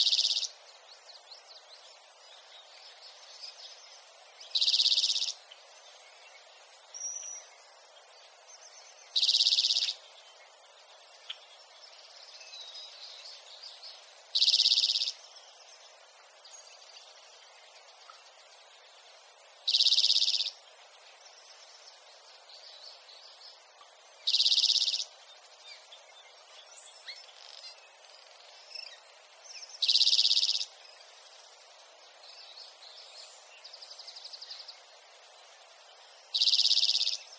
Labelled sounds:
Spotted Towhee (Pipilo maculatus)
- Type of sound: song